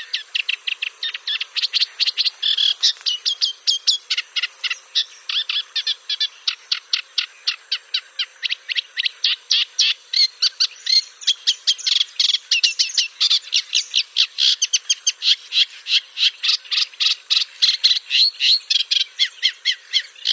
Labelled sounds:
African Reed Warbler (Acrocephalus baeticatus)
- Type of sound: song